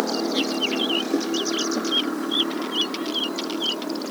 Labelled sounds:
Capped Wheatear (Oenanthe pileata)
- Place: Mto wa Mbu, Monduli, Arusha Region, Tanzania
- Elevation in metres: 1000
- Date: 2023-04-28 10:00